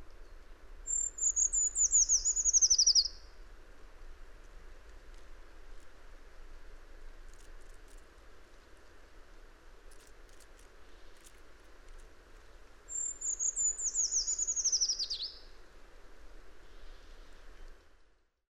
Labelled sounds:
Eurasian Treecreeper (Certhia familiaris)